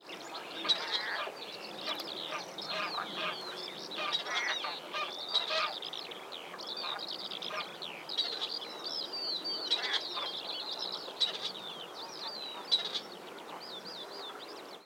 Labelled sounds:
Grey Partridge (Perdix perdix)
- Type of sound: song
- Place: Hesse (near Echzell), Darmstadt, Hessen, Germany
- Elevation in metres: 130
- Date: 2020-04-18 12:00